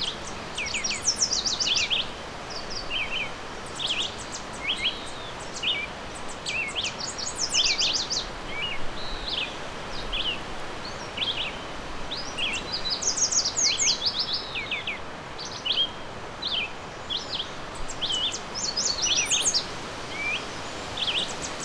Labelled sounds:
Red-eyed Vireo (Vireo olivaceus)
- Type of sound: song